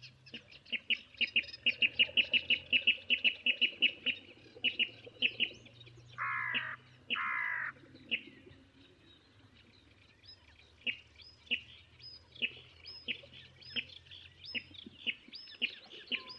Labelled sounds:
Water Rail (Rallus aquaticus)